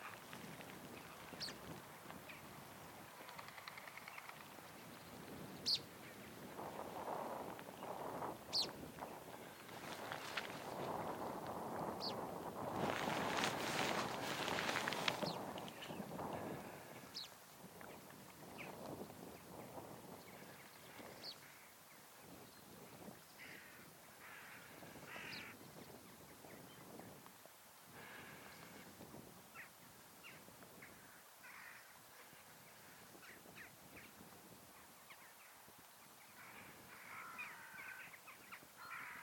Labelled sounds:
Richard's Pipit (Anthus richardi)
- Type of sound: flight call
- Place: Vallda Sandö, Kungsbacka Municipality, Halland County, Sweden
- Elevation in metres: 0
- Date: 2023-09-22 13:00